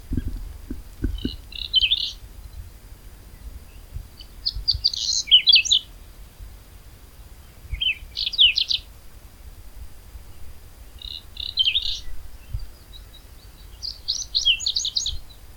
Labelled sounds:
Whinchat (Saxicola rubetra)
- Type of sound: song
- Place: Harlösa, Eslöv Municipality, Skåne County, Sweden
- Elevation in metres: 20
- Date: 2022-06-21 21:30